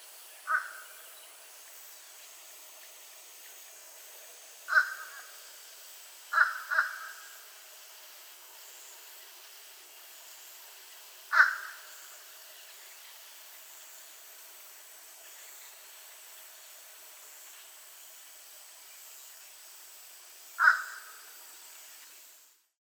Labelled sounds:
Fish Crow (Corvus ossifragus)
- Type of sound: call